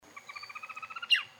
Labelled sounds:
Greyish Mourner (Rhytipterna simplex)
- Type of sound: song
- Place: Rio Preto, Itanhaém, São Paulo, Brazil
- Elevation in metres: 20
- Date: 2016-12-18 10:00